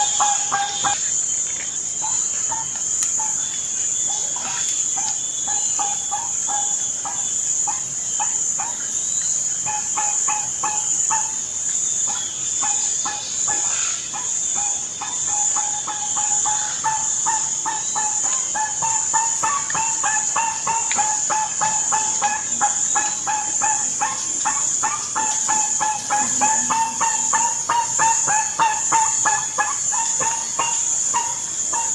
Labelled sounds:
Crested Guan (Penelope purpurascens)
- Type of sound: song